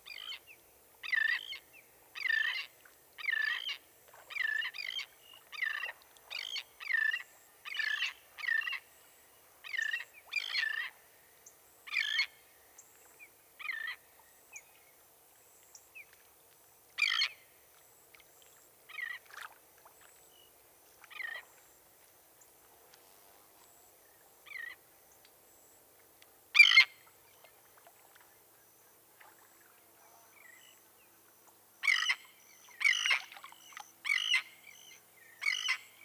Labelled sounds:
Royal Tern (Thalasseus maximus)
- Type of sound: flight call